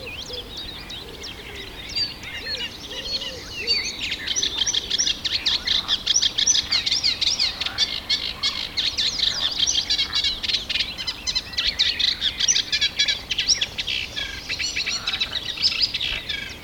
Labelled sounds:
Eurasian Reed Warbler (Acrocephalus scirpaceus)
- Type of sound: song